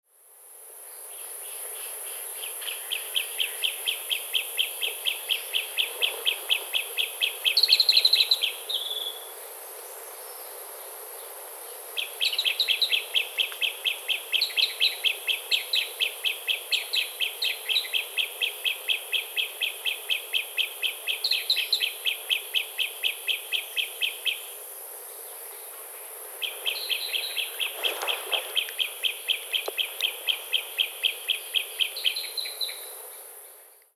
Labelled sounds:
Grey Apalis (Apalis cinerea)
- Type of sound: song
- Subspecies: cinerea
- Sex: female, male
- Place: Gwassi Hills, Kenya
- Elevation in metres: 2200
- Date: 2015-10-28 10:00